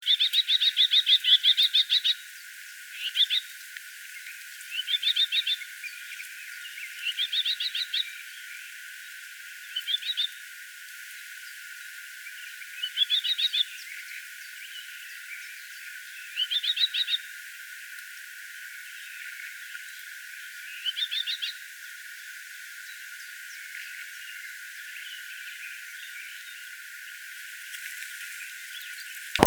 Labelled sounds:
Common Whitethroat (Curruca communis)
- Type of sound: alarm call
- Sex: female
- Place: Cheboksary, gorod Cheboksary, Республика Чувашская - Чувашия, Russian Federation
- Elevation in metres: 190
- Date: 2014-05-30 13:00